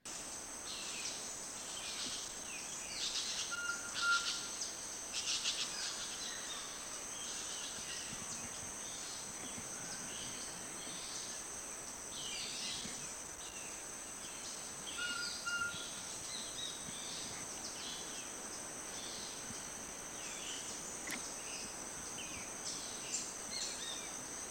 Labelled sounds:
Central American Pygmy Owl (Glaucidium griseiceps)
- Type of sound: song
- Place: Antioquia, Turbo, PNN Los Katíos, Colombia
- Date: 1990-12-21